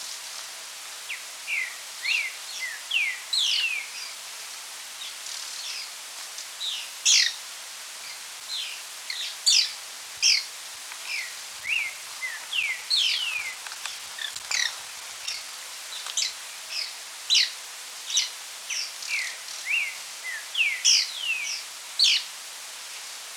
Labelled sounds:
White-bearded Manakin (Manacus manacus)
- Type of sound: call